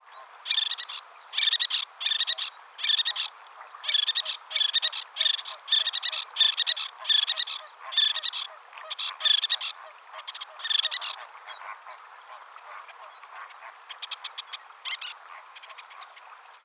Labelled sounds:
Little Tern (Sternula albifrons)
- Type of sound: call
- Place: Arrondissement de Narbonne (near Gruissan), Aude, Occitanie, France
- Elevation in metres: 0
- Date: 2021-08-01 21:00